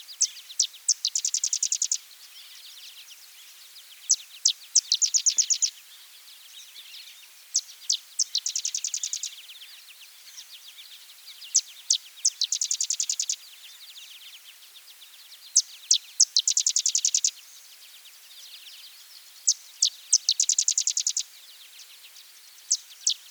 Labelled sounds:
Sedge Wren (Cistothorus stellaris)
- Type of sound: song